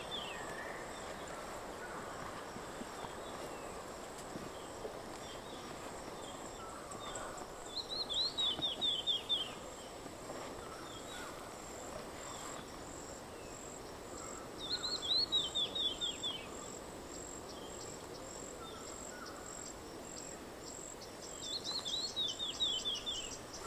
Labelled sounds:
Black-fronted White-eye (Zosterops chrysolaemus)
- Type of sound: call